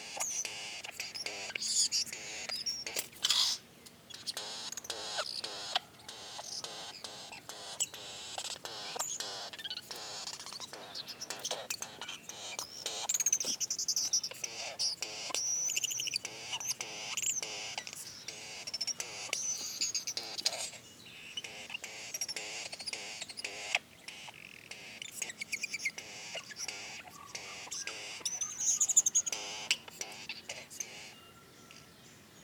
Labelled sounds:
Regent Bowerbird (Sericulus chrysocephalus)